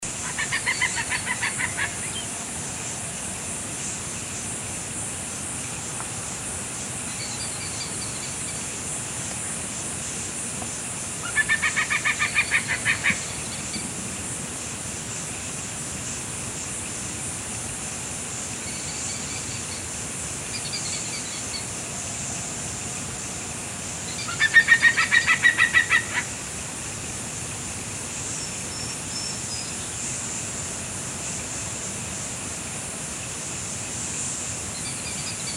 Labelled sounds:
Black-chested Buzzard-Eagle (Geranoaetus melanoleucus)
- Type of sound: call
- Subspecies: australis
- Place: Azuay: upper Yunguilla Valley, Ecuador
- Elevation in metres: 2600
- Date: 1998-11-14 5:32